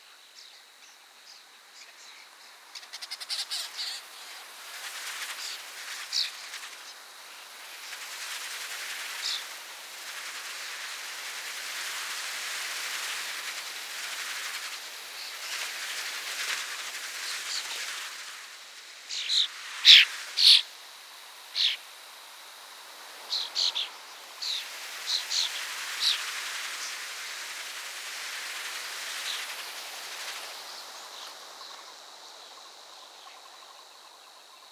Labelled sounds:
Common Starling (Sturnus vulgaris)
- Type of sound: big flock, flight call, wing beats
- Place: Saint-Joachim, Loire-Atlantique, Pays de la Loire, France
- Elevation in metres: 0
- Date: 2019-06-09 00:30